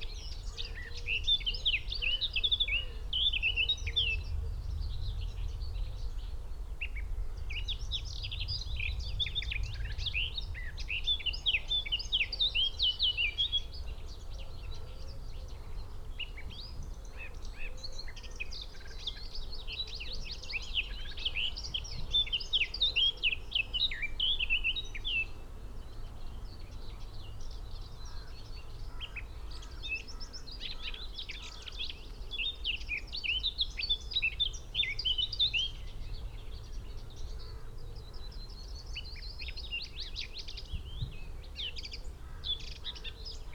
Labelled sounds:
Eurasian Blackcap (Sylvia atricapilla)
- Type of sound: song